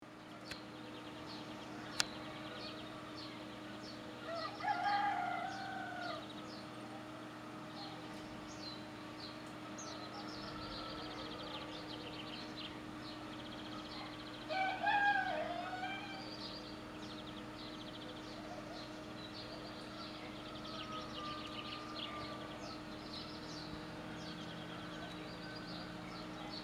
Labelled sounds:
Black Redstart (Phoenicurus ochruros)
- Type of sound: song
- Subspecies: gibraltariensis
- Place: Toky, Pidvolochys'kyi district, Ternopil's'ka oblast, Ukraine
- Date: 2019-04-29 09:43